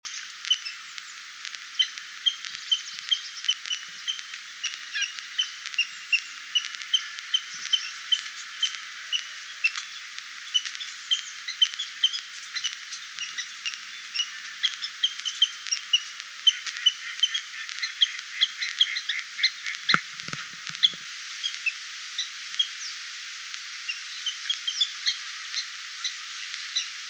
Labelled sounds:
Water Rail (Rallus aquaticus)
- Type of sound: call
- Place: Steinfurt (near Münster), Münster, Nordrhein-Westfalen, Germany
- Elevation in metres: 50
- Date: 2017-09-23 14:00